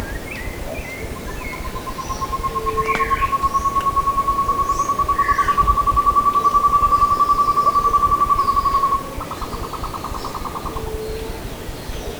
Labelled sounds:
Short-tailed Antthrush (Chamaeza campanisona)
- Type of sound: song
- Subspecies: campanisona
- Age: adult
- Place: Guaramiranga, Ceará, Brazil
- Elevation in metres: 1000
- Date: 2023-02-19 07:30